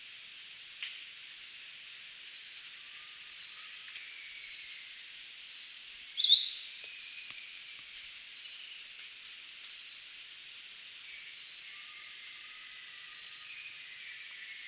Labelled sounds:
Forest Elaenia (Myiopagis gaimardii)
- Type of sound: call